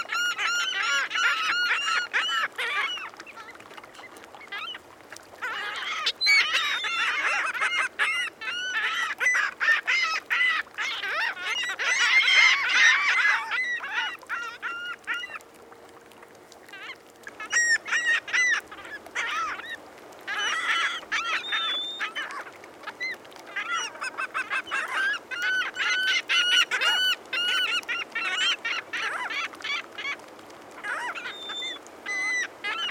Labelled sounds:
Laughing Gull (Leucophaeus atricilla)
- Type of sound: call